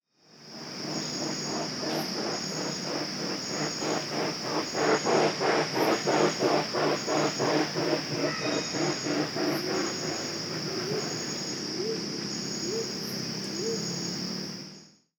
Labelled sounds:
Blyth's Hornbill (Rhyticeros plicatus)
- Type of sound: wingbeats
- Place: Kota Waisai, Kabupaten Raja Ampat, Papua Barat, Indonesia
- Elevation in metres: 30
- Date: 2019-08-27 08:00